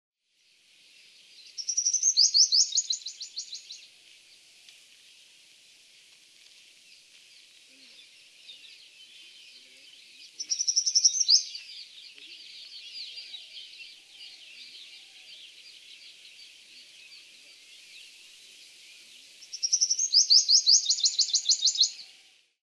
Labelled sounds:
Purple Sunbird (Cinnyris asiaticus)